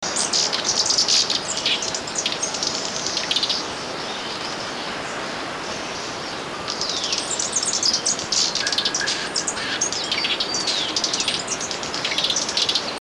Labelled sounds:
Sparkling Violetear (Colibri coruscans)
- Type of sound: song
- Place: Tambomachay - near Cusco city, Peru
- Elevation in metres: 3725
- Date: 2008-02-06 06:30
- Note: From display perch